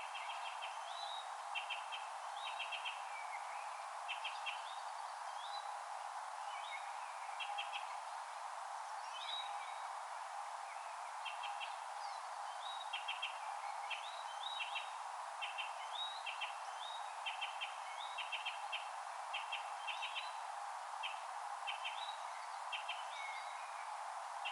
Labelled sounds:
Red Crossbill (Loxia curvirostra)
- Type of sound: call